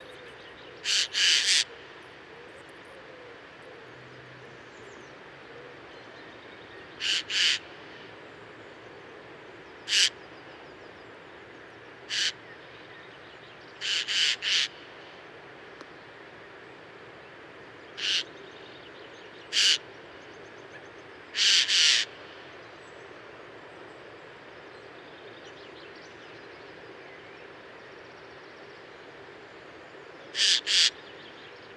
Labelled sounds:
Eurasian Jay (Garrulus glandarius)
- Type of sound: call
- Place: Winlaton Mill, Tyne and Wear, England, United Kingdom
- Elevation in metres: 20
- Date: 2012-03-24 07:00